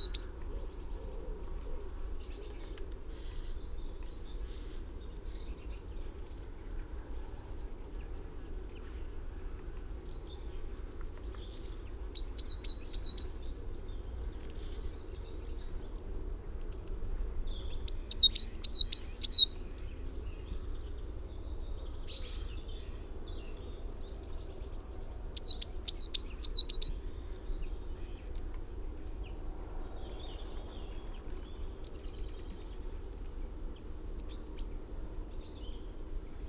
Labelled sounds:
Coal Tit (Periparus ater)